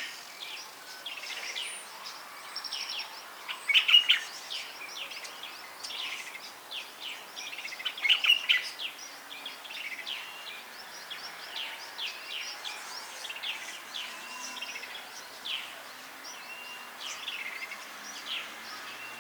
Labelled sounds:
Somali Bulbul (Pycnonotus somaliensis)
- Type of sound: song